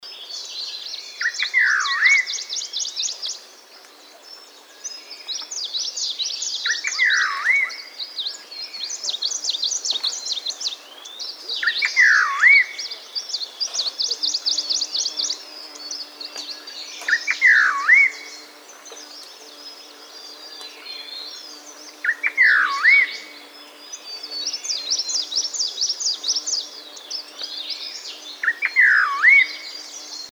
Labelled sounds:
Great Parrotbill (Conostoma aemodium)
- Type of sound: song
- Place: Longcanggou, Yingjing, Sichuan, China
- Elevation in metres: 1800
- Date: 2014-06-01 18:30